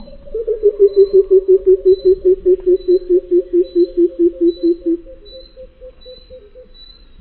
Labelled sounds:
Malagasy Coucal (Centropus toulou)
- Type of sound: song
- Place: Alaotra-Mangoro, Toamasina Province, Madagascar
- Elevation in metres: 1100
- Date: 2017-11-08 08:00